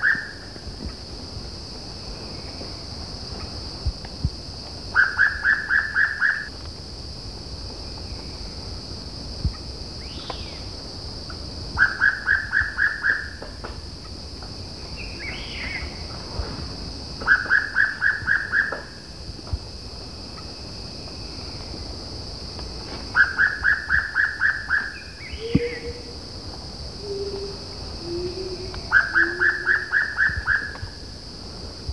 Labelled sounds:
Azure-breasted Pitta (Pitta steerii)
- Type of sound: song